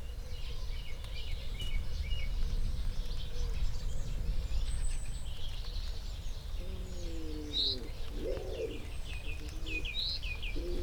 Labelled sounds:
Common Chaffinch (Fringilla coelebs)